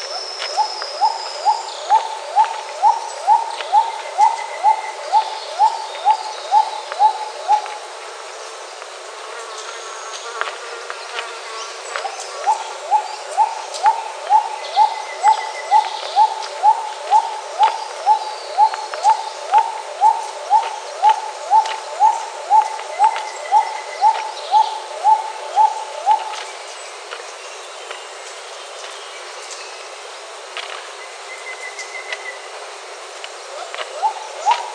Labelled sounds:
Little Cuckoo-Dove (Macropygia ruficeps)
- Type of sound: song